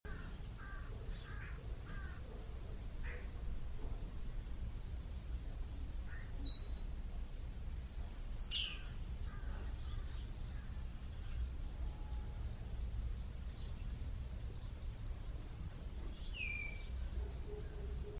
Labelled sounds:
Spotless Starling (Sturnus unicolor)
- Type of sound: call, song
- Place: Tó, Mogadouro, Bragança, Portugal
- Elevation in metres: 750
- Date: 2017-09-03 05:59
- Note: Protected area of the International Douro, with a habitat consisting of holm oaks and agricultural fields